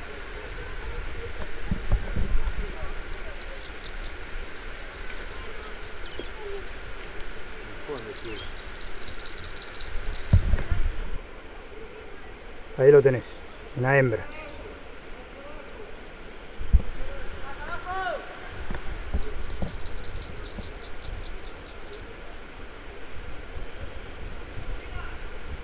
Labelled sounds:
Greater Yellow Finch (Sicalis auriventris)
- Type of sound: song